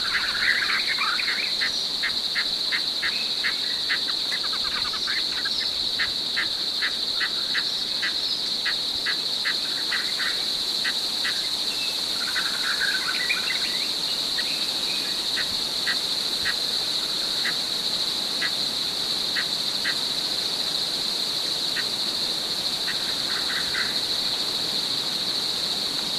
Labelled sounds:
Tanzanian Illadopsis (Illadopsis distans)